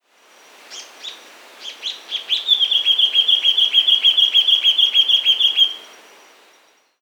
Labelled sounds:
Mascarene Paradise Flycatcher (Terpsiphone bourbonnensis)
- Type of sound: song
- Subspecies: bourbonnensis
- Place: Forêt de Mare Longue, Saint-Philippe, Reunion Island, France, Réunion, France
- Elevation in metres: 30
- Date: 2017-09-27 18:30
- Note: Same bird as XC462819 and XC462820. High-pass filtered (1000Hz, 6dB)